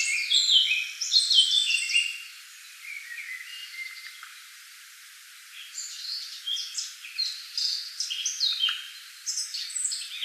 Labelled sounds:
Eurasian Blackcap (Sylvia atricapilla)
- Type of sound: song